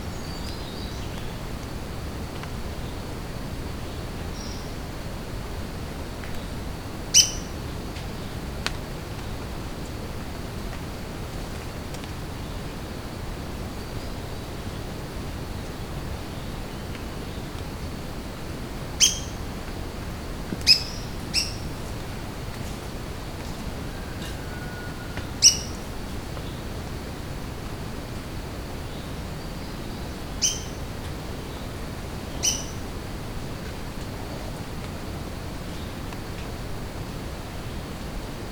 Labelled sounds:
White-throated Spadebill (Platyrinchus mystaceus)
- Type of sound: call
- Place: Panama
- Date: 2009-08-18
- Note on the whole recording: track T2263